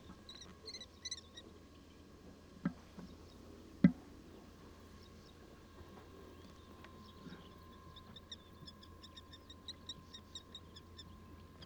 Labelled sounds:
Amur Falcon (Falco amurensis)
- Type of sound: alarm call
- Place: Al Maha / Saih as Siderah road, Abu Dhabi, United Arab Emirates
- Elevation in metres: 50
- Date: 2022-12-04 13:00